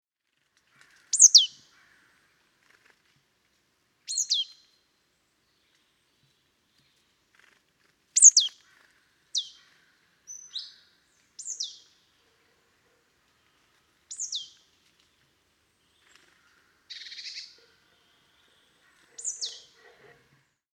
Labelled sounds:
Marsh Tit (Poecile palustris)
- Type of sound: call
- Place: Waharday, Luxembourg, Belgium
- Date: 2008-10-15